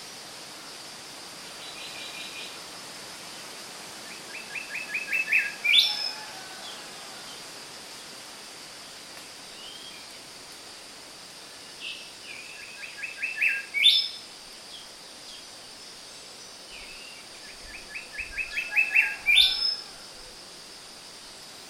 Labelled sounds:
Wallacean Whistler (Pachycephala arctitorquis)
- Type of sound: song